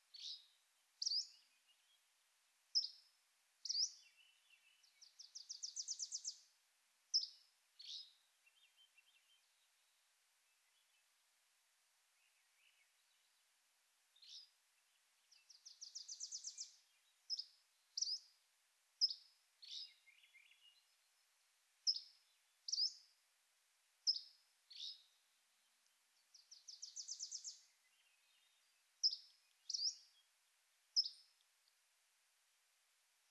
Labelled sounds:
American Dusky Flycatcher (Empidonax oberholseri)
- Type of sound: song